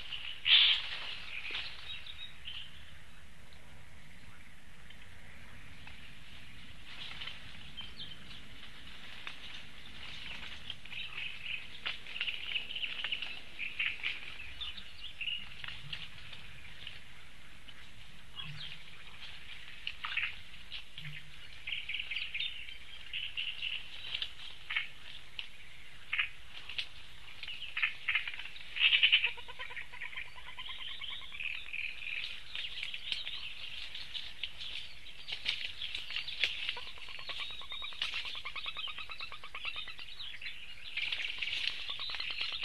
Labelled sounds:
Eurasian Bittern (Botaurus stellaris)
- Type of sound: alarm call